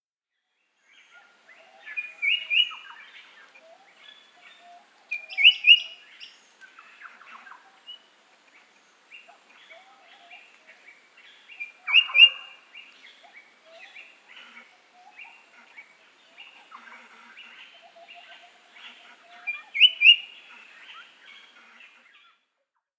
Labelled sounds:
White-browed Robin (Poecilodryas superciliosa)
- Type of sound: song
- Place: Coen River, Oyala Thumotang National Park, Queensland, Australia
- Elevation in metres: 80
- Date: 2018-08-30 07:30